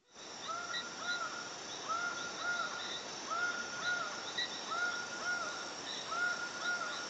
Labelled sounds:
Laughing Falcon (Herpetotheres cachinnans)
- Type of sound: song
- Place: Santa María, Boyacá, Colombia
- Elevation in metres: 800
- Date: 2016-04-22 18:00